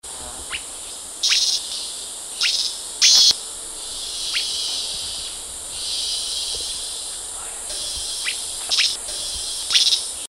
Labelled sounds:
Ochre-bellied Flycatcher (Mionectes oleagineus)
- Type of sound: call
- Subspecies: assimilis
- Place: La Tirimbina Lodge, Costa Rica
- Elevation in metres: 150
- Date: 2012-07-10
- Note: edited for bug noise and human voices